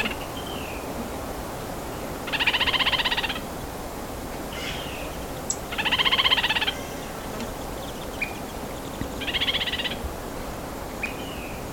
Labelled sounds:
Suiriri Flycatcher (Suiriri suiriri)
- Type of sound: song